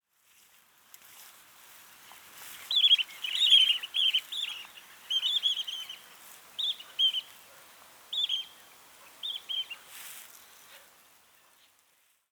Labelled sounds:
Rufous-chested Plover (Charadrius modestus)
- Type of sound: alarm call, flight call
- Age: adult
- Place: Desembocadura del rio Maipo, Chile
- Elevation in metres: 0
- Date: 2022-04-30 08:30